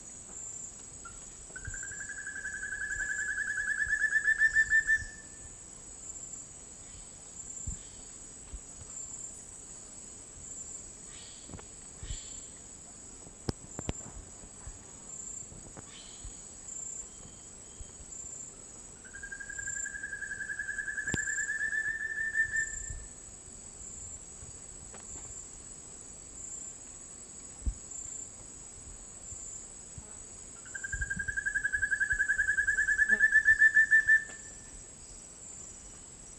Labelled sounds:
Black-headed Antthrush (Formicarius nigricapillus)
- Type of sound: song